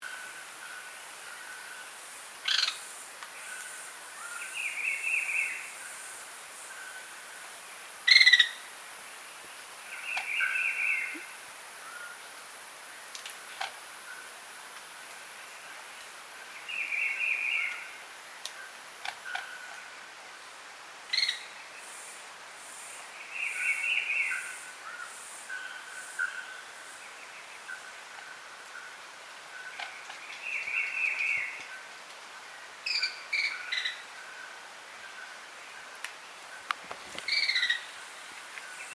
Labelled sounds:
Eye-ringed Tody-Tyrant (Hemitriccus orbitatus)
- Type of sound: call
- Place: Green Trail, Reserva Ecológica de Guapiaçu, RJ, Brazil
- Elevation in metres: 170
- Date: 2017-09-12 11:30
- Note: Foraging in mid-canopy of mature Atlantic rain forest, about 30ft from me. Wing sound at 0:13 and 0:19